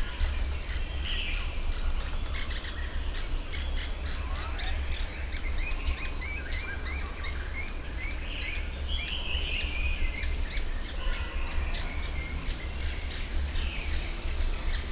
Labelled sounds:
Fulvous-breasted Woodpecker (Dendrocopos macei)
- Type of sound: song